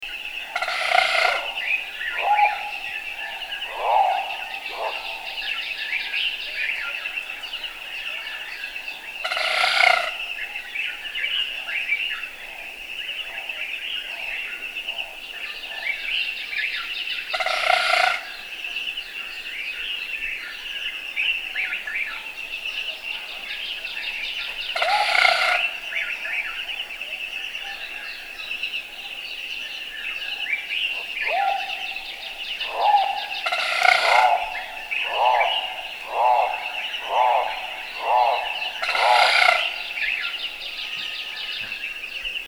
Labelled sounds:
Schalow's Turaco (Tauraco schalowi)
- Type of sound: song
- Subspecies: schalowi
- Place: Malawi - Luwawa Forest Lodge area, Mzimba, Northern Region, Malawi
- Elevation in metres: 1600
- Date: 2015-11-28 06:47
- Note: (The broadbill is uploaded separately)